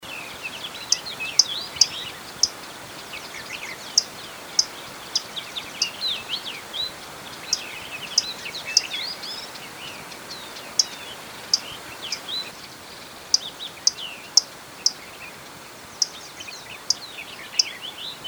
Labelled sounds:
Yellow-streaked Warbler (Phylloscopus armandii)
- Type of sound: call
- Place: Tambon Ban Luang, Amphoe Chom Thong, Chang Wat Chiang Mai, Thailand
- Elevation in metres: 1300
- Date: 1983-02-15 08:00